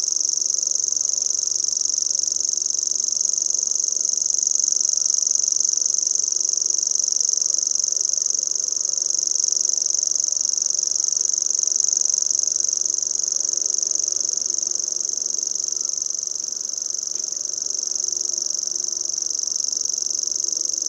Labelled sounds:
Common Grasshopper Warbler (Locustella naevia)
- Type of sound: song